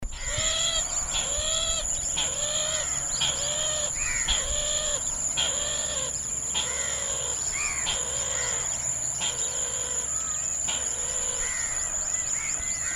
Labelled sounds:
Slaty-breasted Rail (Lewinia striata)
- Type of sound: song
- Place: Bundala National Park, Sri Lanka
- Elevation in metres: 5
- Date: 2013-12-04 08:00